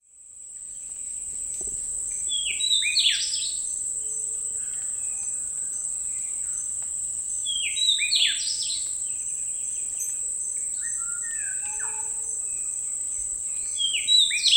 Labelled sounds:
Rufous-breasted Wren (Pheugopedius rutilus)
- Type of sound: song
- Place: Carara NP Riverside trail, Costa Rica
- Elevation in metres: 30
- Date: 2015-07-24 09:00
- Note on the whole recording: On riverside trail. Different individual to XC278652 above. Again singing high from canopy